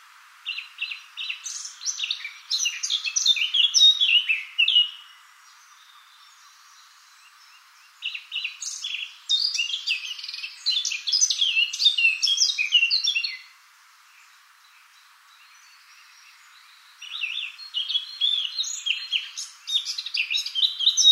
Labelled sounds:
Eurasian Blackcap (Sylvia atricapilla)
- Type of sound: song